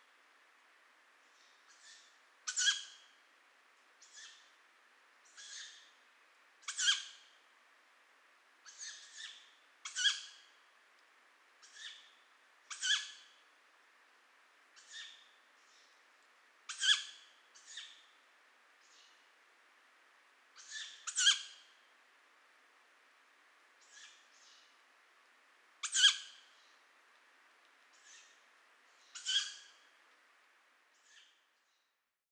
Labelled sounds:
Tawny Owl (Strix aluco)
- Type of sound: begging call